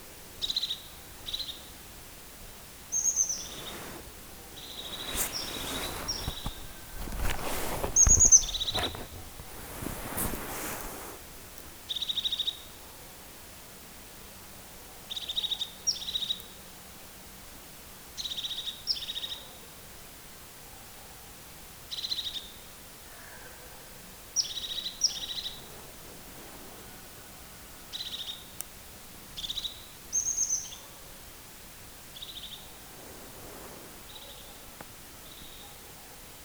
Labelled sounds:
European Crested Tit (Lophophanes cristatus)
- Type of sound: song